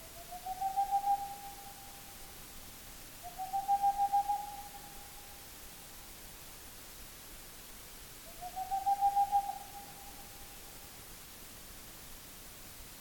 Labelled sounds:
Boreal Owl (Aegolius funereus)
- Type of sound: song